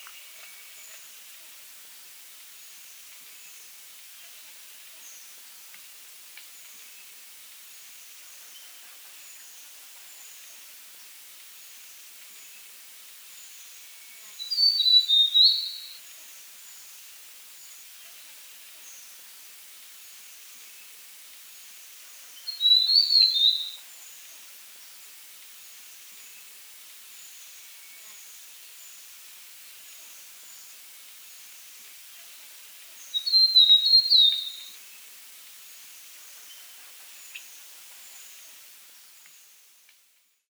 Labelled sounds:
Uganda Woodland Warbler (Phylloscopus budongoensis)
- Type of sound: song